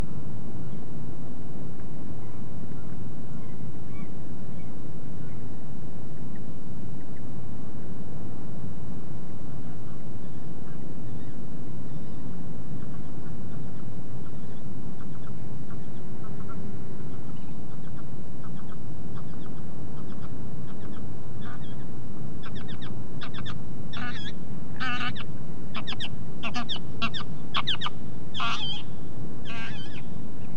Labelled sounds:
Greylag Goose (Anser anser)
- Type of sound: nocturnal flight call
- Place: Tacumshane, Wexford, County Wexford, Ireland
- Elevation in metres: 0
- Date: 2022-03-19 04:00